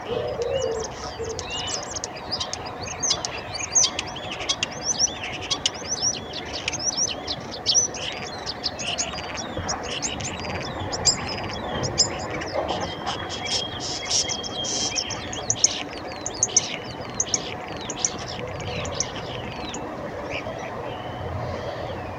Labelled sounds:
Common Starling (Sturnus vulgaris)
- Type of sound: aberrant, call, imitation, song, subsong
- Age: adult
- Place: Legnaro, Provincia di Padova, Veneto, Italy
- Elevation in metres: 10
- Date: 2023-02-22 07:30